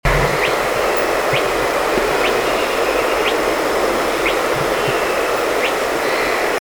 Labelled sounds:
Spotted Crake (Porzana porzana)
- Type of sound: call
- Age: adult
- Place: Great Britain, Highland Council, Scotland, United Kingdom
- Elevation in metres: 240
- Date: 2020-05-08 23:00
- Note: Distant calling bird with Water Rail call also